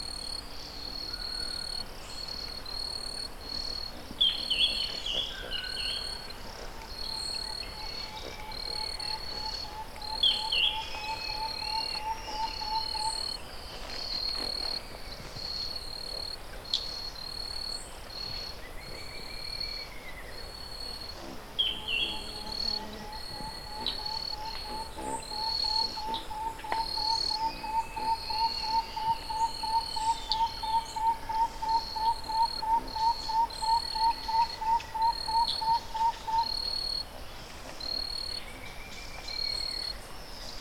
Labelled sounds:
Spotted Bamboowren (Psilorhamphus guttatus)
- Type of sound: song
- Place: Ubatuba - Folha Seca road, Sao Paulo, Brazil
- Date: 2004-07-23 10:45
- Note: ID certainty 100%. (Archiv. tape 322 side B track 1 seq. A)